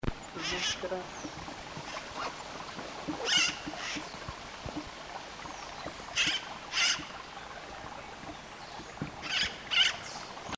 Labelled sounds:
Red-masked Parakeet (Psittacara erythrogenys)
- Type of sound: call
- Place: Reserva Tundo, Sozoranga, Loja, Ecuador
- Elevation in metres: 1700
- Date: 1998-04-24
- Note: 6 birds in flight